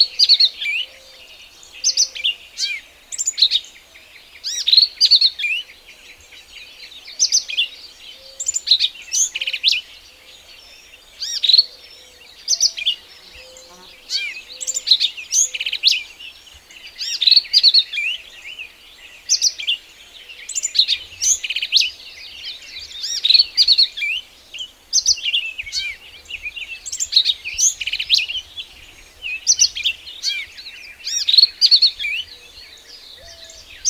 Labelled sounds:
Black-capped Vireo (Vireo atricapilla)
- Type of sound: song